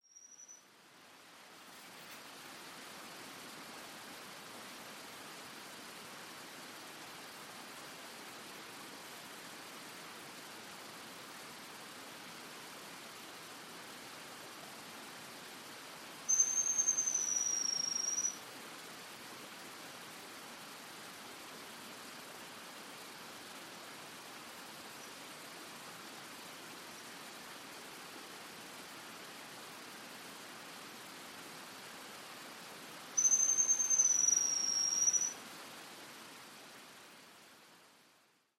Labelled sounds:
Rufous-headed Pygmy Tyrant (Pseudotriccus ruficeps)
- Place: El Triunfo (near Banos), Baños Canton, Tungurahua, Ecuador
- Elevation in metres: 3100
- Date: 2022-08-13 06:00
- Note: Found near a spring, early in the morning in a bush, but it was too dark to see. After the recording it stopped singing